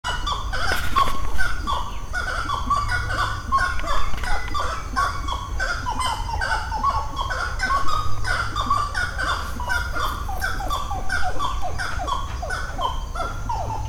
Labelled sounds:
Grey-cowled Wood Rail (Aramides cajaneus)
- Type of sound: song
- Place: Bertioga, Bertioga, São Paulo, Brazil
- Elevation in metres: 10
- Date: 2017-11-08 17:00